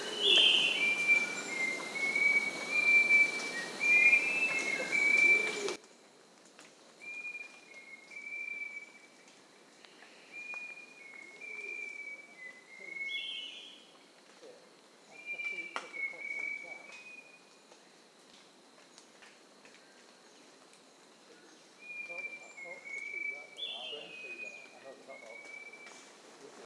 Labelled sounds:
Chestnut-breasted Cuckoo (Cacomantis castaneiventris)
- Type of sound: song